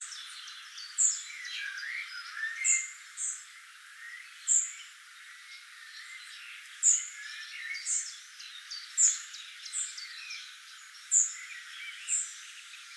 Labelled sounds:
Spotted Flycatcher (Muscicapa striata)
- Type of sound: call
- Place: Westbroek, De Bilt, Utrecht, Netherlands
- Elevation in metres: 0
- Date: 2016-06-22 15:34